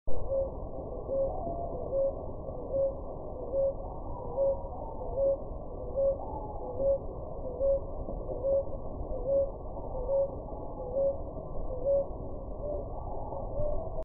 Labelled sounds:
Ruddy Ground Dove (Columbina talpacoti)
- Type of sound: song
- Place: Finca San Jorge, Morelia/Caquetá, Colombia
- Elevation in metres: 240
- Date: 2021-12-11 11:00